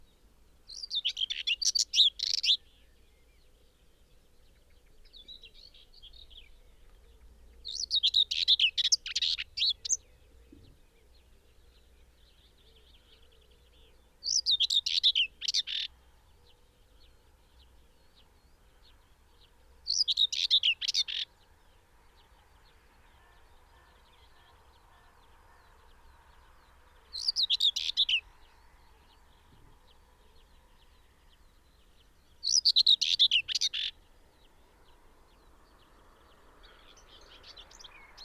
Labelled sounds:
Common Whitethroat (Curruca communis)
- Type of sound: song
- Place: Ryedale District (near Helperthorpe), North Yorkshire, England, United Kingdom
- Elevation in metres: 80
- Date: 2014-06-08 05:53